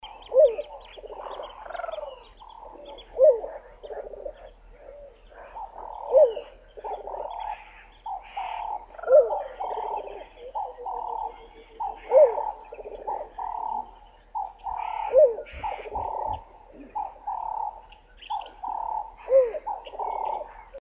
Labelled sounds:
Mourning Collared Dove (Streptopelia decipiens)
- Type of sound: call
- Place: South Luangwa National Park Home, Zambia
- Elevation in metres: 510
- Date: 2003-10-10 08:00
- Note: A second Mourning Dove calls at beginning